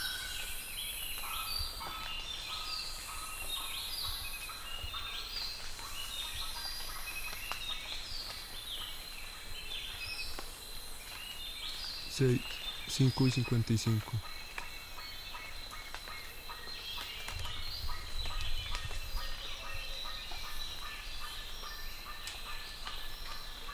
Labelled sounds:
Cauca Guan (Penelope perspicax)